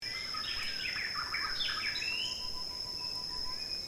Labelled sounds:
Blue-headed Crested Flycatcher (Trochocercus nitens)
- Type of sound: song
- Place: Mbam et Djerem National Park, WCS research station for Chimpanzee studies, main camp, Cameroon
- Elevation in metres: 750
- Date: 2019-03-04 09:00
- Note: Not sure about the ID?. I though that was Buccanodon duchaillui, but I changed my mind and I left it as a mystery. I heard a male on forest interior from canopy for me. Recording distance was 30 meters, maybe. Thanks to Jacques Girard for his help with the ID